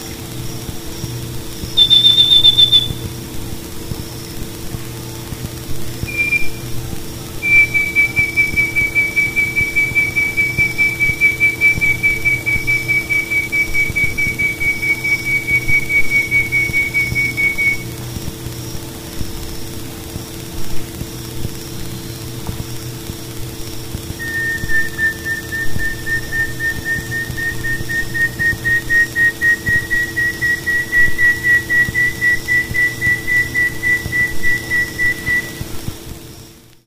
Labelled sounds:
Southern Nightingale-Wren (Microcerculus marginatus)
- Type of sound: song